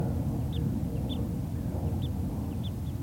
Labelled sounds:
Parrot Crossbill (Loxia pytyopsittacus)
- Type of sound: flight call
- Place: Arrondissement Antwerpen (near Kalmthout), Antwerp, Flanders, Belgium
- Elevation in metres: 20
- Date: 2022-10-14 10:00